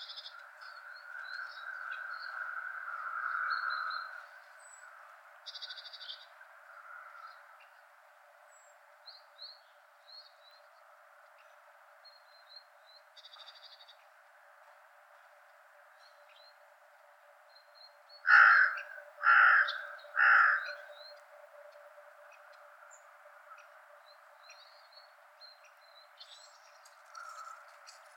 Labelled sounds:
Carrion Crow (Corvus corone)
- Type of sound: call